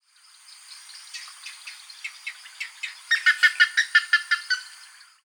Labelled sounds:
Plumbeous Ibis (Theristicus caerulescens)
- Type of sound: flight call
- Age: adult
- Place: Poconé, Mato Grosso, Brazil
- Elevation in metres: 140
- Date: 2019-11-11 07:30
- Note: ZOOM0032_Tr1 - Plumbeous ibis - Flight Call